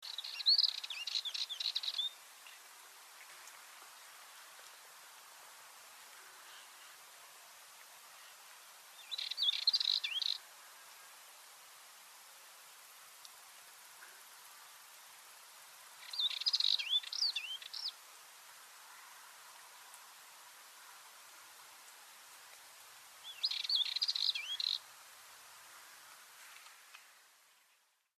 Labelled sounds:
Dartford Warbler (Curruca undata)
- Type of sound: song
- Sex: male
- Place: Sete Fontes, São Victor (near Braga) Braga, Portugal
- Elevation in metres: 220
- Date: 2020-05-20 12:36